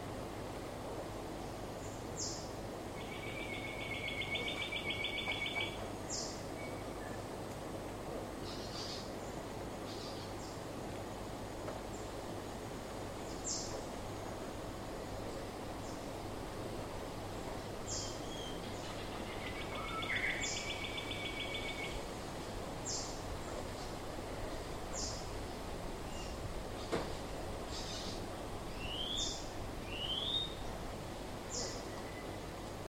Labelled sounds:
Pied Monarch (Arses kaupi)
- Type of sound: call